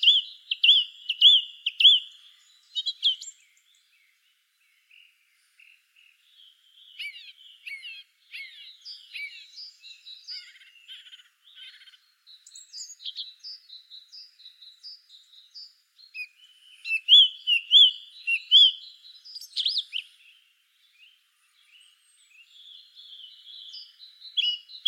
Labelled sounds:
Song Thrush (Turdus philomelos)
- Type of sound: song